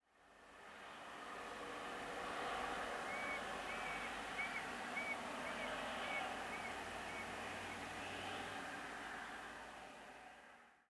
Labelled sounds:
Eurasian Stone-curlew (Burhinus oedicnemus)
- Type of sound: nocturnal flight call
- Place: Villa Mattoni, TE, Italy
- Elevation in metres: 260
- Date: 2023-04-28 03:00
- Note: Passing over the buildings